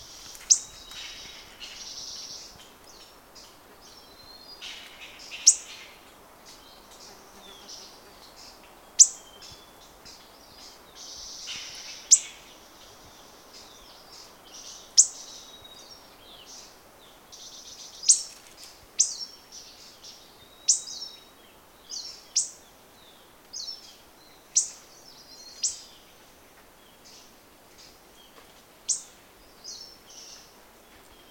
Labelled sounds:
Chestnut-headed Tesia (Cettia castaneocoronata)
- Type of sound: call
- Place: KM21 Ridge Trail, Doi Angkhang, Chiang Mai, Thailand
- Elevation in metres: 1600
- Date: 2014-03-02 06:30
- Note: One in wet gully on evergreen forest slope with bamboo. Below km 21, northeast of Ban Luang, at 1750m